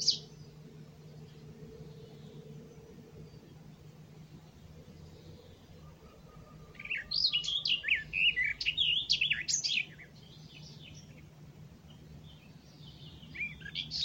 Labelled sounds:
Garden Warbler (Sylvia borin)
- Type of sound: song